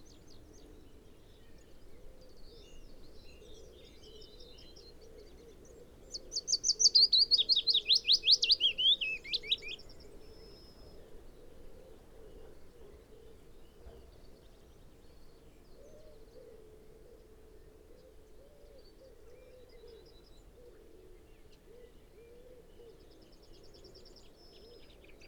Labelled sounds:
Willow Warbler (Phylloscopus trochilus)
- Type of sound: song